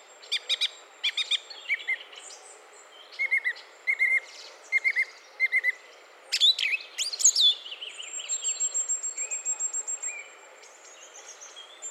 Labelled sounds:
Song Thrush (Turdus philomelos)
- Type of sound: song